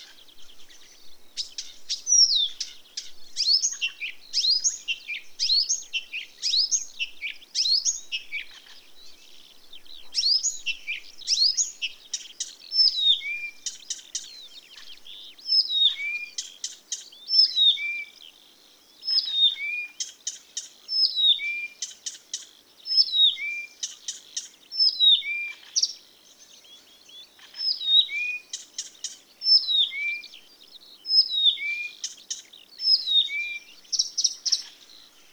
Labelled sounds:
Blyth's Reed Warbler (Acrocephalus dumetorum)